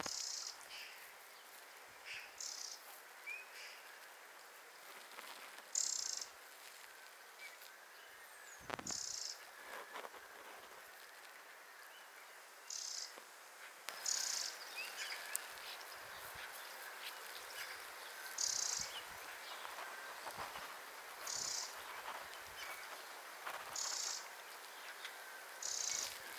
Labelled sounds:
Eurasian Wren (Troglodytes troglodytes)
- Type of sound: call
- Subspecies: troglodytes
- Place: Puilboreau, La Rochelle, Charente-Maritime, Nouvelle-Aquitaine, France
- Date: 2016-03-28 06:59
- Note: Terrible recording of close bird, heavy wind and handling noise